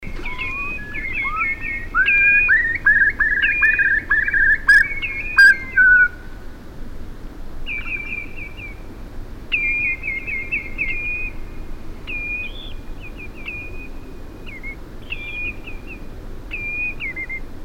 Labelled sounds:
Common Greenshank (Tringa nebularia)
- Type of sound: call
- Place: Dervaig, Argyll and Bute, Scotland, United Kingdom
- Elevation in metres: 0
- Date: 2009-04-19